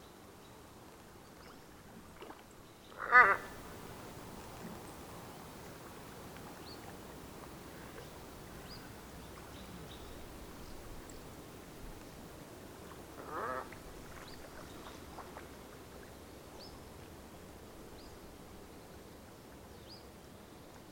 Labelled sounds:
Glossy Ibis (Plegadis falcinellus)
- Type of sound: call